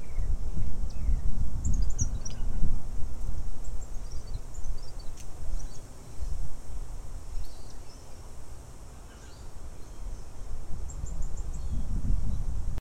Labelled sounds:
Yellow-rumped Thornbill (Acanthiza chrysorrhoa)